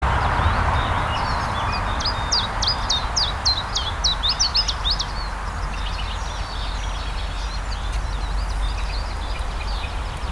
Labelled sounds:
Common Chiffchaff (Phylloscopus collybita)
- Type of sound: song
- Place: Beloretskiy rayon, Respublika Bashkortostan, Russian Federation
- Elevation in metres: 440
- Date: 2016-05-07 06:30